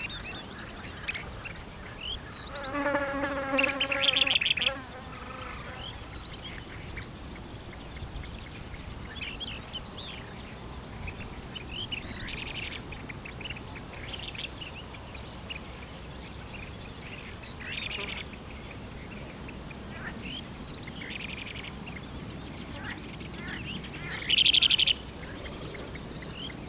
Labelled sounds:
Kentish Plover (Charadrius alexandrinus)